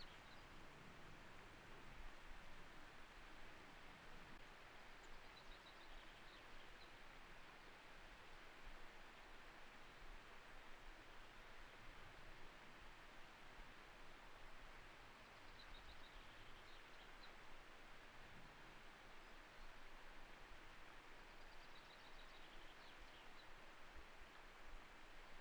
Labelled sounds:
Marsh Tit (Poecile palustris)